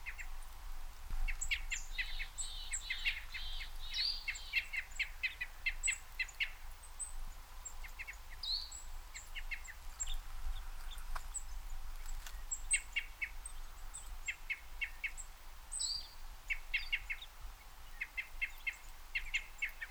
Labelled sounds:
Red Crossbill (Loxia curvirostra)